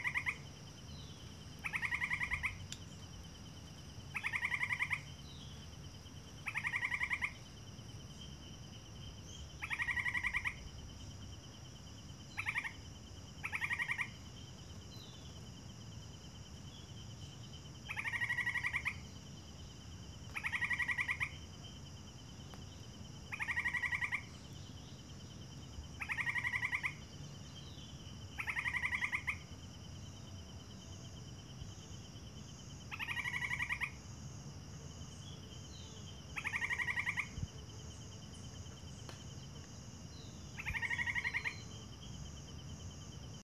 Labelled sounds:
White-crowned Tapaculo (Scytalopus atratus)
- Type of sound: song